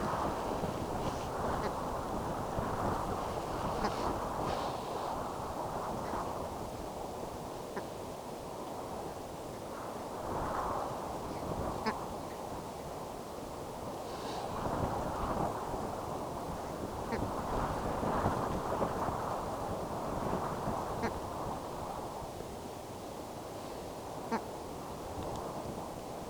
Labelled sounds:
Great Skua (Stercorarius skua)